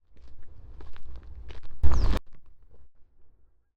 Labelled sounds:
Common Reed Bunting (Emberiza schoeniclus)
- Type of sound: call, flight call
- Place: Laundry Lane (Brading Marsh RSPB), Isle of Wight, England, United Kingdom
- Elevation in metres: 0
- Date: 2021-11-29 15:00